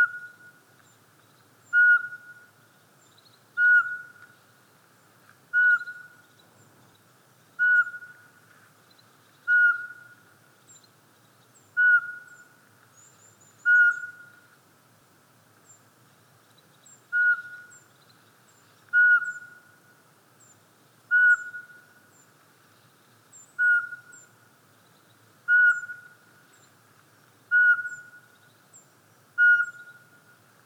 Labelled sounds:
Eurasian Pygmy Owl (Glaucidium passerinum)
- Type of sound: song